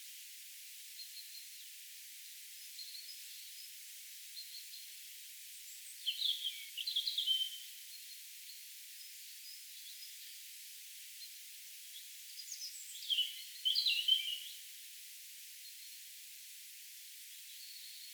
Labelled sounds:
European Robin (Erithacus rubecula)
- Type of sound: song